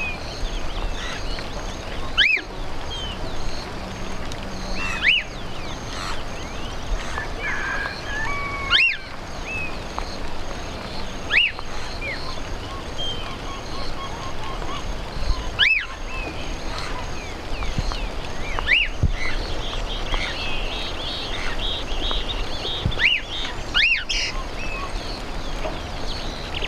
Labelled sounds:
Lesser Elaenia (Elaenia chiriquensis)